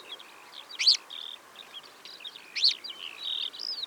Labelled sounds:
Richard's Pipit (Anthus richardi)
- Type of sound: call, flight call
- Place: Kabansky District, Buryatia, Russian Federation
- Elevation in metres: 460
- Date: 2019-06-23 05:00